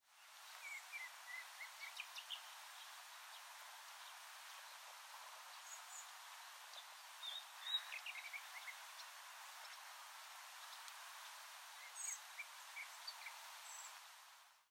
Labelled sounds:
Common Nightingale (Luscinia megarhynchos)
- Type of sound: subsong
- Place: Gemeinde Feldkirch (near Meiningen), Feldkirch, Vorarlberg, Austria
- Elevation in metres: 420
- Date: 2022-08-20 08:00